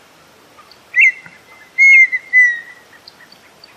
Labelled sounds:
Red-winged Tinamou (Rhynchotus rufescens)
- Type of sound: song
- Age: adult
- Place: Santa Rita do Novo Destino, Goiás, Chácara Jayrson, Brazil
- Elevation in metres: 500
- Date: 2021-09-08 7:09